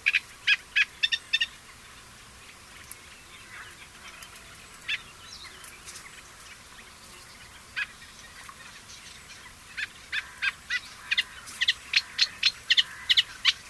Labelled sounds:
Eurasian Reed Warbler (Acrocephalus scirpaceus)
- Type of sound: song